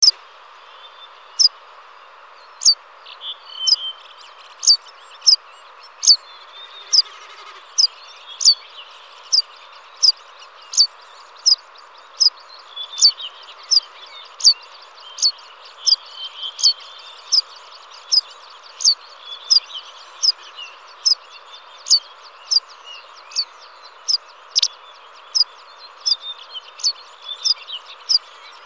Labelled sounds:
White Wagtail (Motacilla alba)
- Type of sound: call
- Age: juvenile
- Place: Vatnajoekull National Park, East, Iceland
- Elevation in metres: 140
- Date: 1996-06-17